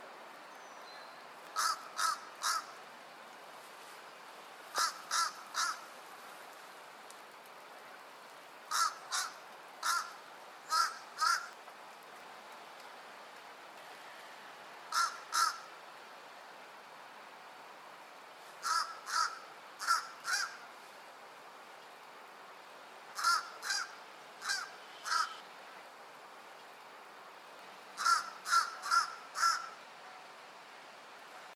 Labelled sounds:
American Crow (Corvus brachyrhynchos)
- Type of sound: call
- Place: Hoboken, Hudson County, New Jersey, United States
- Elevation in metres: 0
- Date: 2017-01-20 11:00
- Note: Interspecific reaction to Fish Crows in vicinity